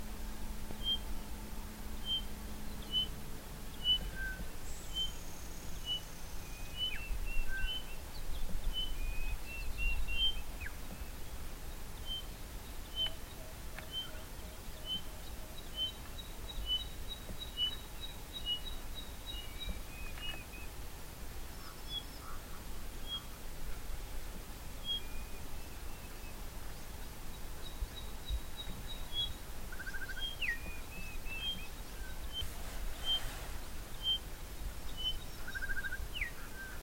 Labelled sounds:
Pririt Batis (Batis pririt)
- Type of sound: call
- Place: Graaff-Reinet, Western District, Eastern Cape, South Africa
- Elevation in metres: 850
- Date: 2017-02-25 18:30